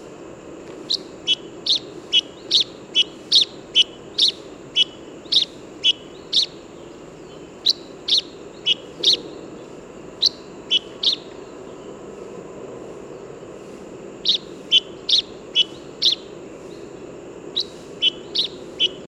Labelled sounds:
Black Bulbul (Hypsipetes leucocephalus)